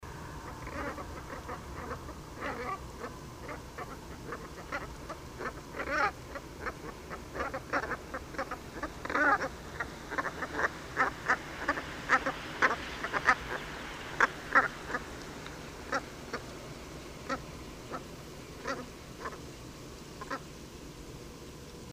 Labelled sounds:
Brant Goose (Branta bernicla)
- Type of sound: flight call
- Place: Rødbyhavn, Denmark
- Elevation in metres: 0
- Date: 2009-09-29 22:02
- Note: Unattended recording setup on a tripod